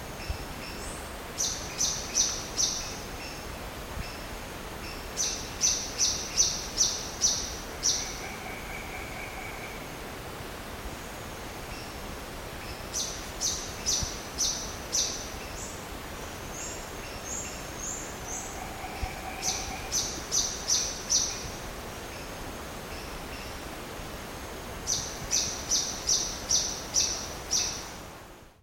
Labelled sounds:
Brown Violetear (Colibri delphinae)
- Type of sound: song